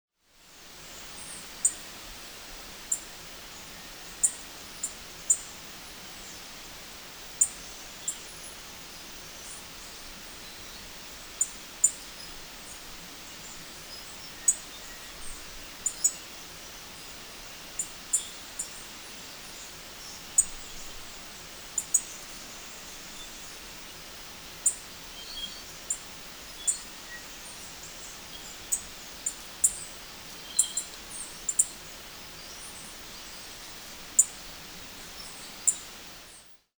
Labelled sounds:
Golden-naped Tanager (Chalcothraupis ruficervix)
- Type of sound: call
- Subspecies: leucotis
- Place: Tandayapa Valley, Pichincha, Ecuador
- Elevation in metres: 1800
- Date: 2012-02-07 10:10